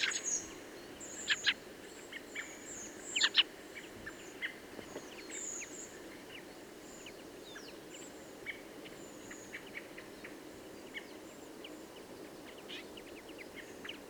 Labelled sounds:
Fieldfare (Turdus pilaris)
- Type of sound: flight call